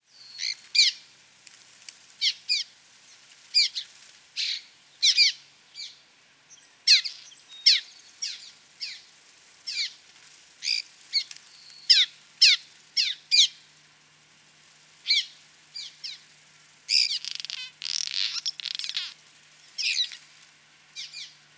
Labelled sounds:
American Cliff Swallow (Petrochelidon pyrrhonota)
- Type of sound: call, song
- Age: adult
- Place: Tommy Thompson Park Floating Bridge (near Toronto), Toronto Division, Ontario, Canada
- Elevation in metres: 80
- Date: 2018-06-18 14:00
- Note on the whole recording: Neumann KMR82i. Nesting on ledge of small building